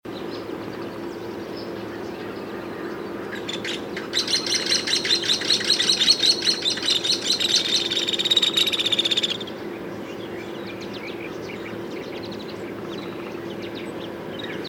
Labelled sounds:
Nuttall's Woodpecker (Dryobates nuttallii)
- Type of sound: call
- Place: Sherman Island, Sacramento County, California, United States
- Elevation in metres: 0
- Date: 2016-03-17 10:32